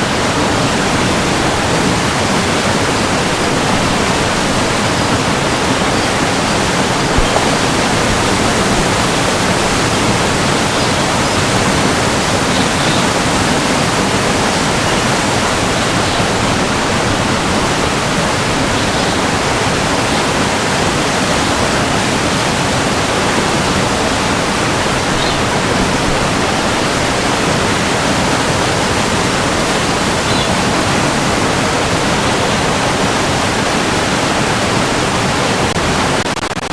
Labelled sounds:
Torrent Duck (Merganetta armata)
- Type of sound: alarm calling